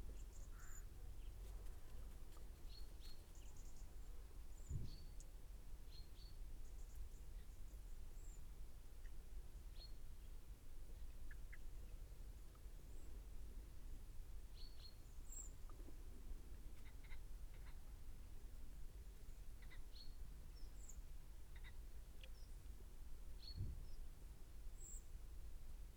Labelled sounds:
Common Blackbird (Turdus merula)